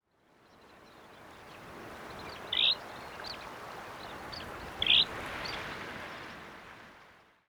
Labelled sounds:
Broad-billed Sandpiper (Calidris falcinellus)
- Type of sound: call
- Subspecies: sibirica
- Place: Jiuduansha Wetland National Nature Reserve, Shanghai, China
- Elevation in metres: 0
- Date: 2023-09-08 15:17